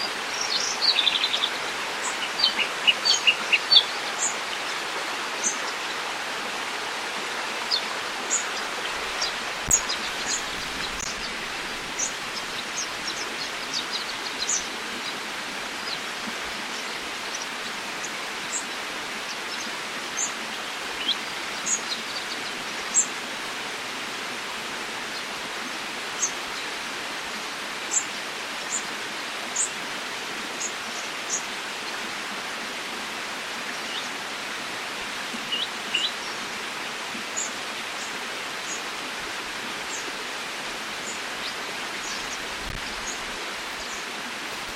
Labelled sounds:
Sri Lanka White-eye (Zosterops ceylonensis)
- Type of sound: call